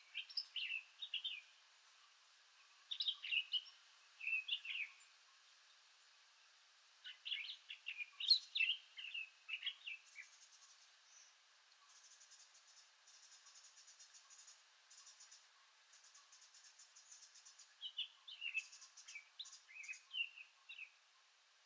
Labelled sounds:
Townsend's Solitaire (Myadestes townsendi)